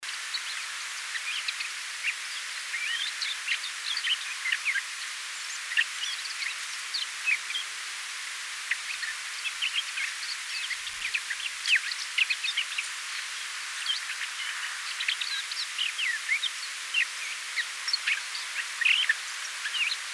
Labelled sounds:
Garden Warbler (Sylvia borin)
- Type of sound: subsong
- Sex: male
- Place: Krynica Morska, Nowy Dwór Gdański County, Pomeranian Voivodeship, Poland
- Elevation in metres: 20
- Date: 2013-09-06 14:40
- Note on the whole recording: relative distance 2m